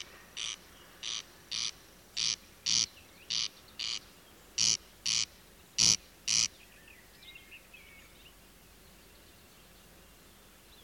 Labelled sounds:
Corn Crake (Crex crex)
- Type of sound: Song